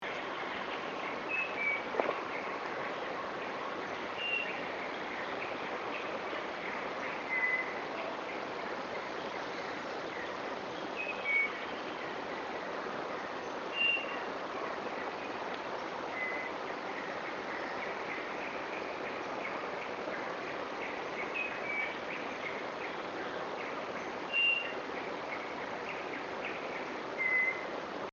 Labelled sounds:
Brown-chested Alethe (Chamaetylas poliocephala)
- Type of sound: song
- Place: Karura Forest (nr Sharky's Gate) Nairobi, Kenya
- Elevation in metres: 1600
- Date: 2015-10-25 10:30